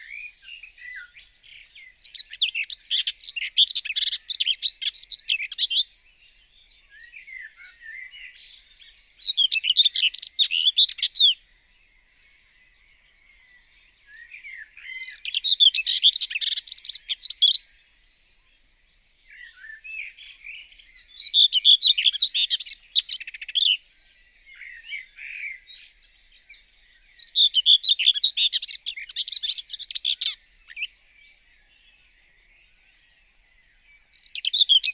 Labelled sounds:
Common Whitethroat (Curruca communis)